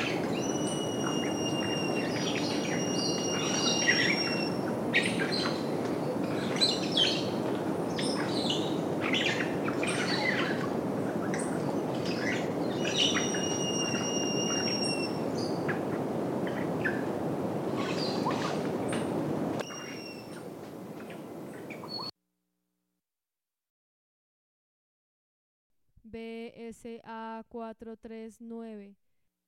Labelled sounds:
Red-bellied Grackle (Hypopyrrhus pyrohypogaster)